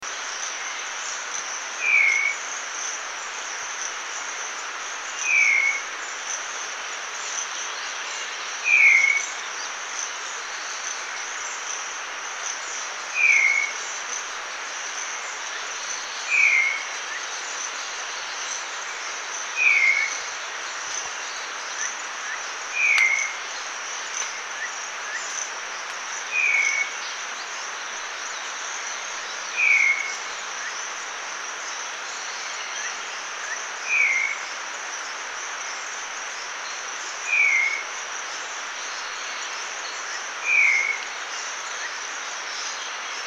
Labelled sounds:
Thyolo Alethe (Chamaetylas choloensis)
- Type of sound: song
- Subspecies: choloensis
- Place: Zomba Plateau, Southern Region, Malawi
- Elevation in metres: 1500
- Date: 2015-12-08 15:22
- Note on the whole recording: In a deep ravine with running water